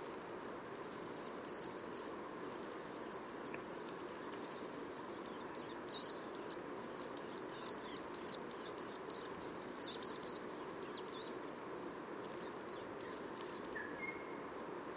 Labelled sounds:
Coal Tit (Periparus ater)
- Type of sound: alarm call